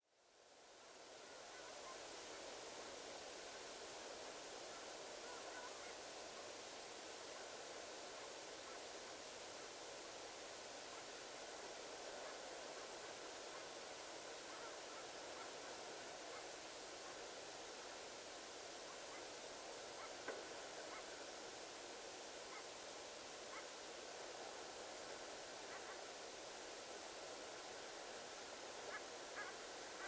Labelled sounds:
Long-tailed Duck (Clangula hyemalis)
- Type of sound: nocturnal flight call
- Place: Landsort, Nynäshamn Municipality, Stockholms län, Sweden
- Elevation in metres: 10
- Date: 2021-04-20 21:30